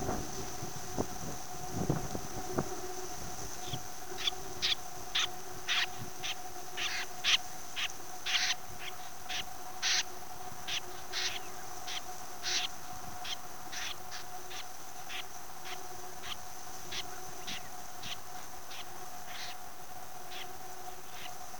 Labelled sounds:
Common Snipe (Gallinago gallinago)
- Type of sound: flight call
- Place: Tacumshin Lake (East End), County Wexford, Ireland
- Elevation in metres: 0
- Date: 2023-11-25 02:00
- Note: Nocturnal. Several passing over the mike